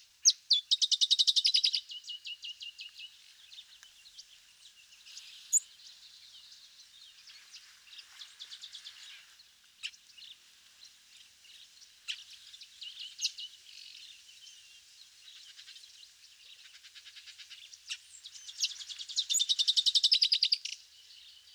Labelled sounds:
White-throated Towhee (Melozone albicollis)
- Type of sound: song
- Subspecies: albicollis
- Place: San Pablo Etla, San Pablo Etla, Oaxaca, Mexico
- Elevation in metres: 1700
- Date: 2021-03-07 08:30